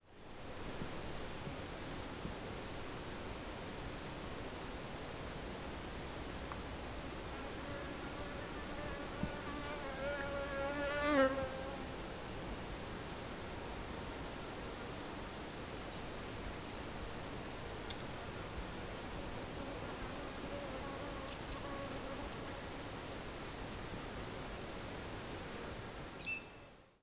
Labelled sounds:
European Robin (Erithacus rubecula)
- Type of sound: call
- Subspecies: rubecula
- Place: Metlaoui, Gafsa, Tunisia
- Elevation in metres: 240
- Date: 2016-02-10 10:05